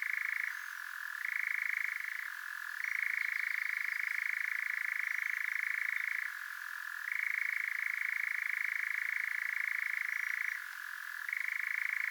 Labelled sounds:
European Nightjar (Caprimulgus europaeus)
- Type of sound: song